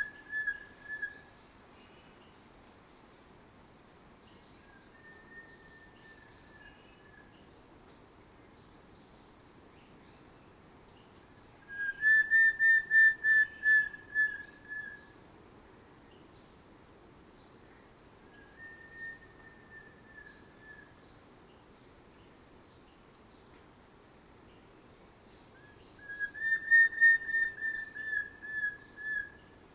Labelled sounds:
Streak-chested Antpitta (Hylopezus perspicillatus)
- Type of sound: song